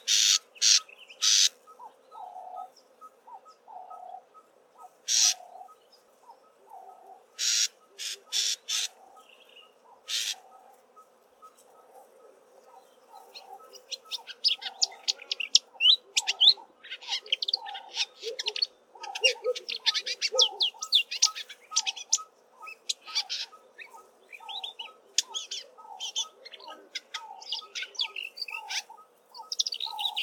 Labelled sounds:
Marsh Warbler (Acrocephalus palustris)